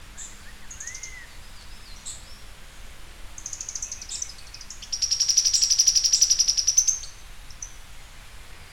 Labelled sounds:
Sharp-billed Treehunter (Heliobletus contaminatus)
- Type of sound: song
- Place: Sao Francisco de Paula, Rio Grande do Sul, Brazil
- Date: 2005-08-05 07:45
- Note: ID certainty 100%. (Archiv. tape 380 side B track 17 seq. B)